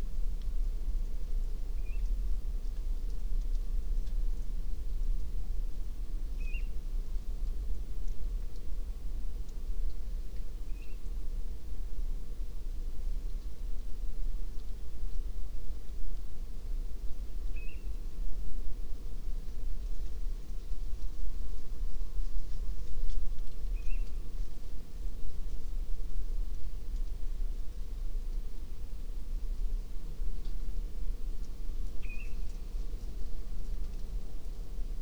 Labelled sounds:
Common Ringed Plover (Charadrius hiaticula)